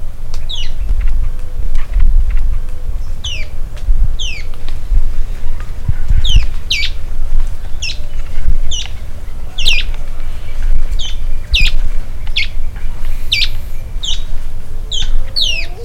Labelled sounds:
Sooty-fronted Spinetail (Synallaxis frontalis)